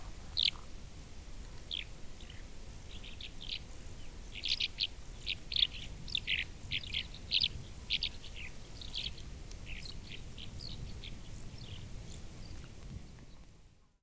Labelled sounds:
Calandra Lark (Melanocorypha calandra)
- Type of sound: call
- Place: Arrondissement d'Arles (near Saint-Martin-de-Crau), Bouches-du-Rhône, Provence-Alpes-Côte d'Azur, France
- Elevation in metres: 20
- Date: 2021-08-03 13:00